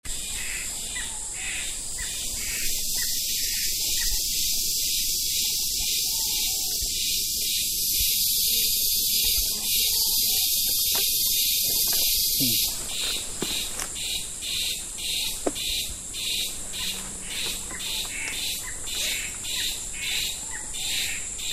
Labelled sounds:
Grey Antbird (Cercomacra cinerascens)
- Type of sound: song
- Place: Orellana, Ecuador
- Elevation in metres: 240
- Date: 2012-12-19 11:00